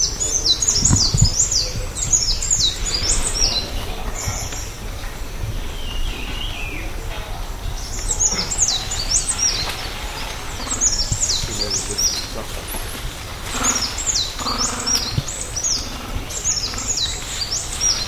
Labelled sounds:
Crimson-backed Sunbird (Leptocoma minima)
- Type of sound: song
- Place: Molem National Park, Goa, India
- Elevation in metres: 100
- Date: 2013-03-09 14:00